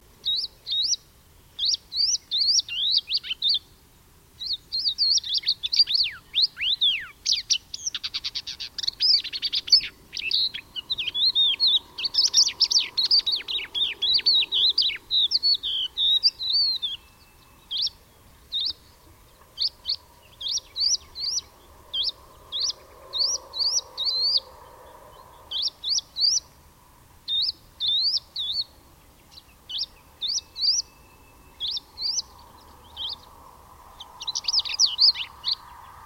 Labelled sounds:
Thekla's Lark (Galerida theklae)
- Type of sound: song
- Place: Sidi Yahya, Morocco
- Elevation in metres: 400
- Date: 2012-04-25 06:30